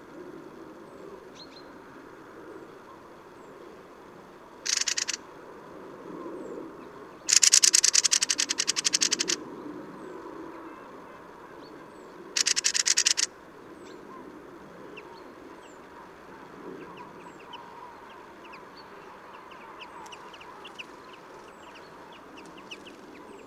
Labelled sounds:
Mistle Thrush (Turdus viscivorus)
- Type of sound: call